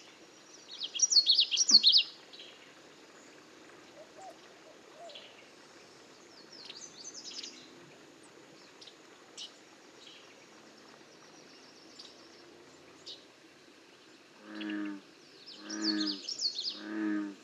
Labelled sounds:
Common Yellowthroat (Geothlypis trichas)